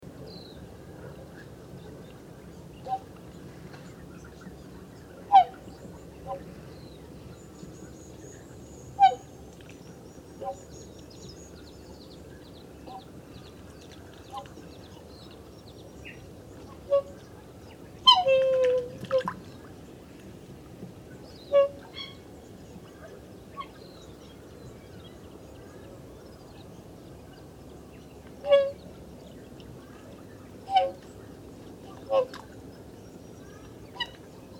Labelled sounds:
Black Swan (Cygnus atratus)
- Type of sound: call
- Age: adult
- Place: Bakers Beach, Tasmania, Australia
- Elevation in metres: 10
- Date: 2020-06-29 10:00